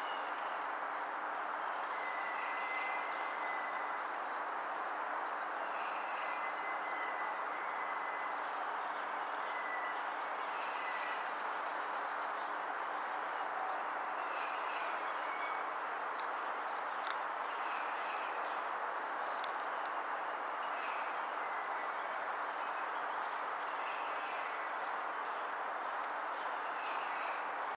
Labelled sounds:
Calliope Hummingbird (Selasphorus calliope)
- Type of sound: call